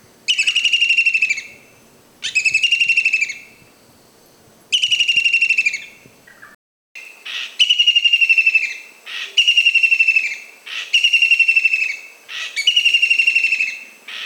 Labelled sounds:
White-throated Kingfisher (Halcyon smyrnensis)
- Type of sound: song